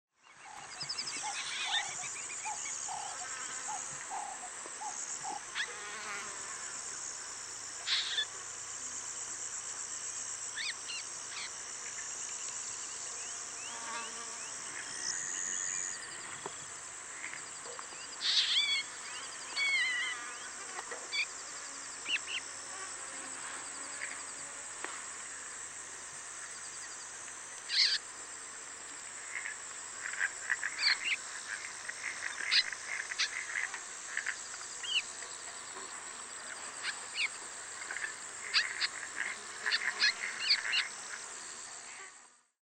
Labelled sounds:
Dambo Cisticola (Cisticola dambo)
- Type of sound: song
- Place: Chitunta plain, Mwinilunga, North-Western province, Zambia
- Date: 2019-09-23 16:00
- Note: Presumably also the song